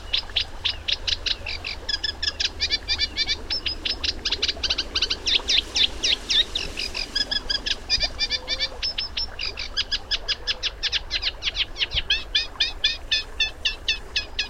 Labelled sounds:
Eurasian Reed Warbler (Acrocephalus scirpaceus)